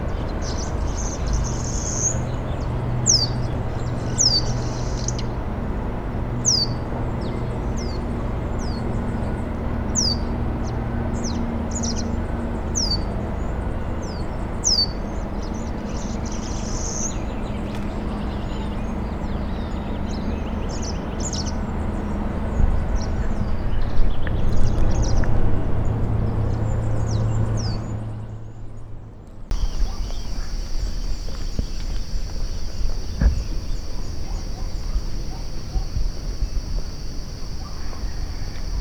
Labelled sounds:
Blue-and-white Swallow (Pygochelidon cyanoleuca)